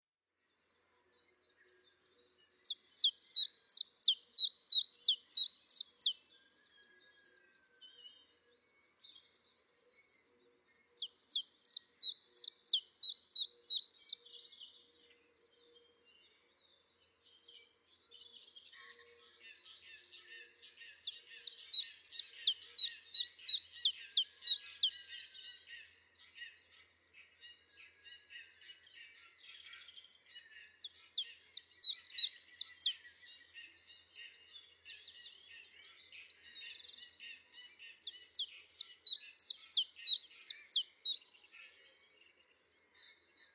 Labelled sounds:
Common Chiffchaff (Phylloscopus collybita)
- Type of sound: song
- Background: Roodborst)
- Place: Scheldevallei, Schelderode, Oost-Vlaanderen, Belgium
- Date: 2007-04-09 06:55